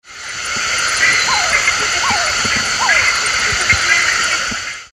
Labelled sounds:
Mottled Owl (Strix virgata)
- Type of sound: call
- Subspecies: macconnelli
- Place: Orellana: Laguna Añangu ('Napo Wildlife Center'), s-bank Río Napo, Ecuador
- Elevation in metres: 230
- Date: 1996-01-27 19:29